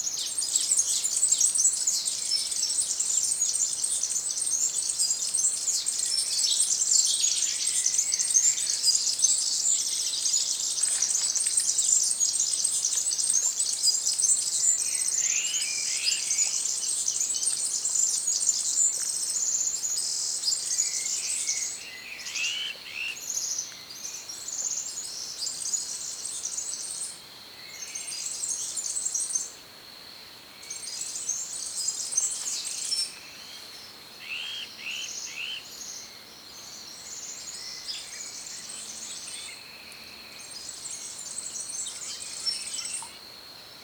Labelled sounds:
European Serin (Serinus serinus)
- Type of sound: song
- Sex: male
- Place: Santiago (near Tavira), Tavira, Faro, Portugal
- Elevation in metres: 10
- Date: 2019-04-16 19:50